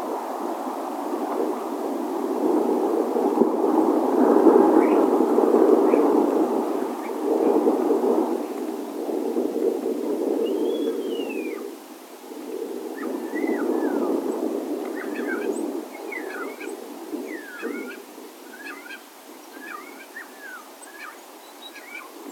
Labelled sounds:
Common Starling (Sturnus vulgaris)